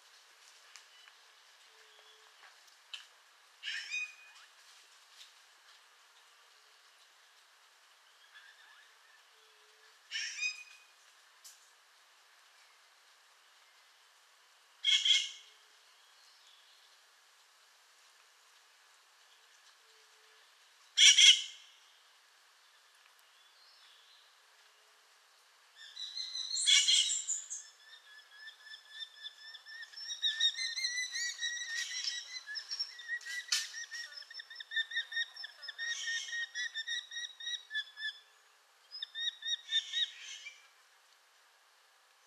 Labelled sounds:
Bat Falcon (Falco rufigularis)
- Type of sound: call